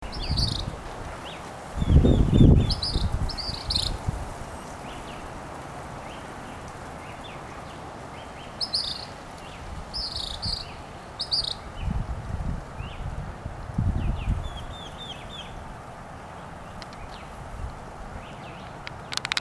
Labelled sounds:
Grey Kingbird (Tyrannus dominicensis)
- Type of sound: song
- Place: Guanaja, Roland´s Garden Guesthouse, Honduras
- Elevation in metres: 70
- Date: 2018-04-13 11:30